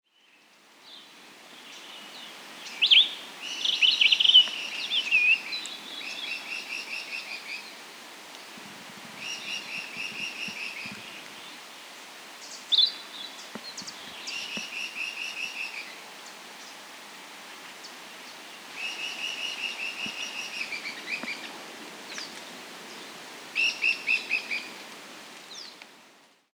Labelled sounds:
White-eared Barbet (Stactolaema leucotis)
- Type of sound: call
- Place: Umlalazi NR, Mtunzini, KwaZulu-Natal, South Africa
- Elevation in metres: 20
- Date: 2016-04-10 08:00
- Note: 3 birds perched shoulder-to-shoulder on a dead branch high in the canopy, giving their typical shrieking/laughing calls. In coastal forest, basically at sea-level. A bit distant